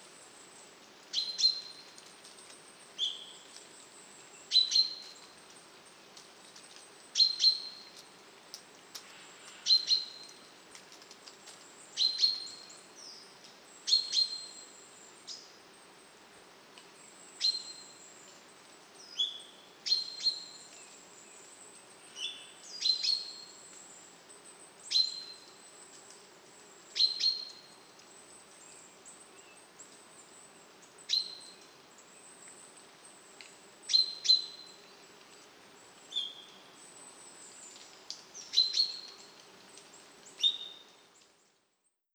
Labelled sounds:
Common Chaffinch (Fringilla coelebs)
- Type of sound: call